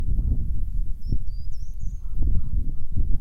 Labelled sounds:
Short-toed Treecreeper (Certhia brachydactyla)
- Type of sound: song
- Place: Gmina Dąbrówka (near Kuligów), Wołomin County, Masovian Voivodeship, Poland
- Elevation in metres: 80
- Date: 2022-03-20 10:00